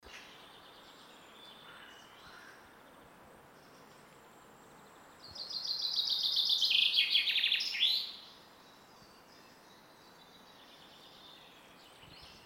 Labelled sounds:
Common Chaffinch (Fringilla coelebs)
- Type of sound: song
- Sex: male
- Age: adult
- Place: Reims, Marne, Grand Est, France
- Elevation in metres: 120
- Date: 2020-05-10 10:30